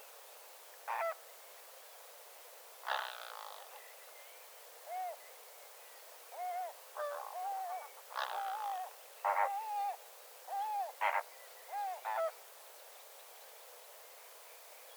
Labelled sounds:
Greater Flamingo (Phoenicopterus roseus)